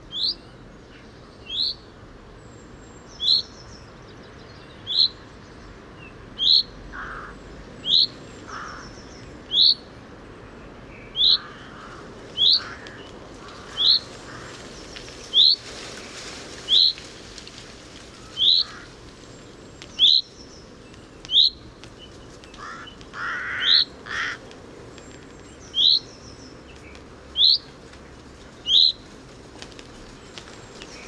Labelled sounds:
Common Chaffinch (Fringilla coelebs)
- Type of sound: song